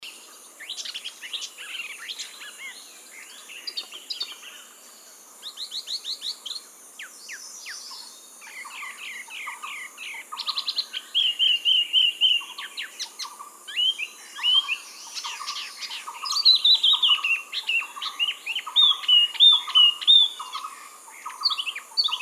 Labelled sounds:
Spot-throated Babbler (Pellorneum albiventre)
- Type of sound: song
- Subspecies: cinnamomeum
- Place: east of Ho Tuyen Lam Lake, Dalat Plateau, Lam Ha District, Lâm Đồng, Vietnam
- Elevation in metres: 1650
- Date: 2014-03-09 06:38
- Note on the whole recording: Same bird(s) as on XC200874, XC200876